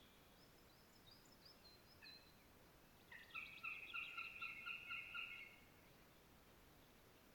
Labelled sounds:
Northern Goshawk (Accipiter gentilis)
- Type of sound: call
- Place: Wauchope Forest, Scottish Borders, United Kingdom
- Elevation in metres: 300
- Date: 2022-03-28 18:03